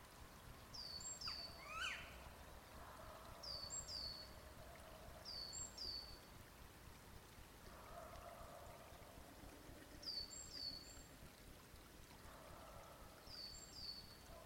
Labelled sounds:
Black Woodpecker (Dryocopus martius)